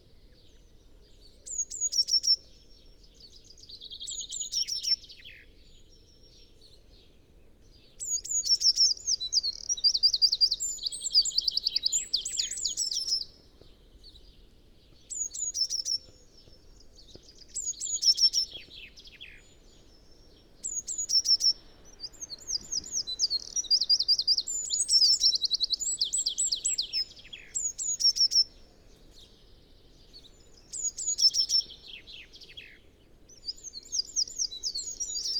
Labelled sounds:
Eurasian Blue Tit (Cyanistes caeruleus)
- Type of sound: call